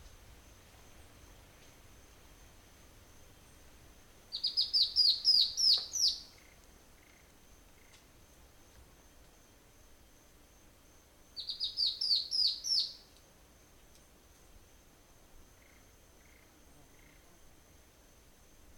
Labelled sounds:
Black-throated Antbird (Myrmophylax atrothorax)